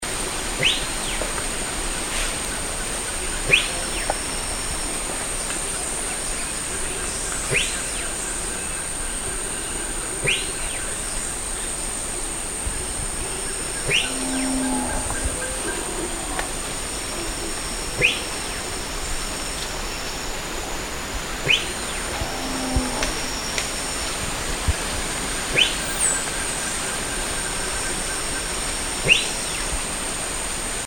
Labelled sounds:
Blue-billed Curassow (Crax alberti)
- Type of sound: alarm call
- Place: RNA El Paujil, Serrania de las Quinchas, Santander, Colombia
- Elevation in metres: 310
- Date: 2007-02-04 06:56